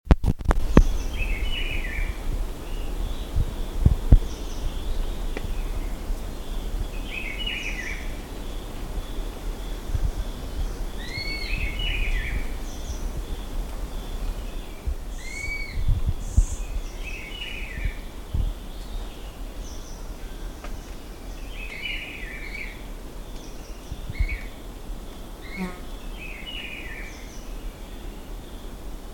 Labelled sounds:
Black-billed Peppershrike (Cyclarhis nigrirostris)
- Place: SFF Otún Quimbaya, vereda La Suiza, Colombia
- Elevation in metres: 1950
- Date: 2001-07-04